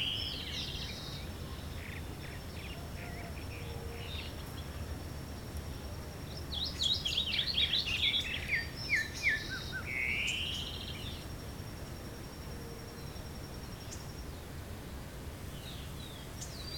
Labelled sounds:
Southern Yellowthroat (Geothlypis velata)
- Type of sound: song